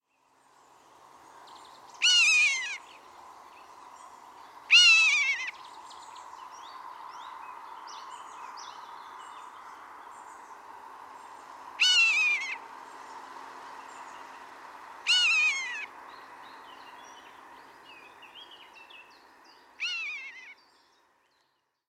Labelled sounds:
Common Buzzard (Buteo buteo)
- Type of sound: alarm call
- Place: Moirans (Isere), France
- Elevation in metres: 190
- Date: 2001-06-02 09:00